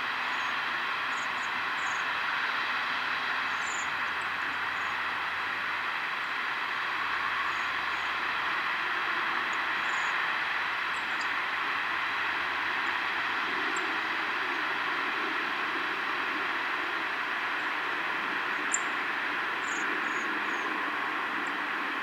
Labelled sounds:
Common Blackbird (Turdus merula)
- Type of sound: nocturnal flight call